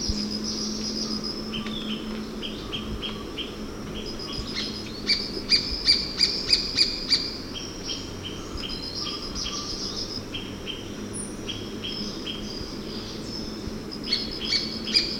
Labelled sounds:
Uniform Treehunter (Thripadectes ignobilis)
- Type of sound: song